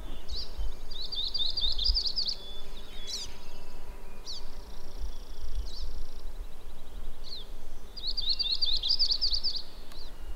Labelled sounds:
Audubon's Warbler (Setophaga auduboni)
- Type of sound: song